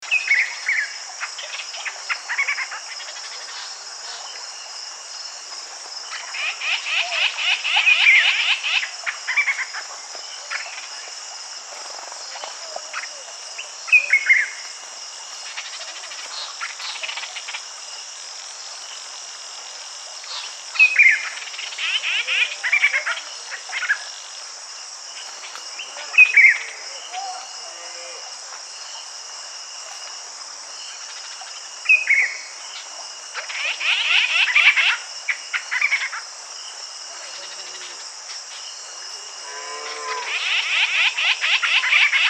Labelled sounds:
Grey-olive Greenbul (Phyllastrephus cerviniventris)
- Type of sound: call, song
- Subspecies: schoutedeni
- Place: Dzalamyama - s of lodge nr dambo, Central Region, Malawi
- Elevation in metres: 1200
- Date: 2015-12-12 14:51
- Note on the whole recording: Probably same birds (group of about four, along a narrow riparian corridor) as in XC366613, responding to playback of that track